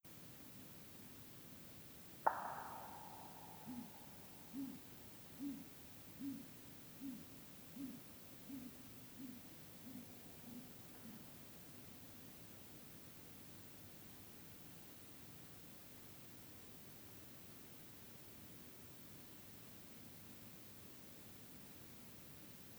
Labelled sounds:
Great Grey Owl (Strix nebulosa)
- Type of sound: song
- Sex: male
- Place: Umeå stad, Västerbottens län, Sweden
- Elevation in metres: 10
- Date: 2018-04-01 01:00
- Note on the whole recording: Strongly amplified recording. "Gunshot" sounds are tree stems cracking in the low temperatures Locality hidden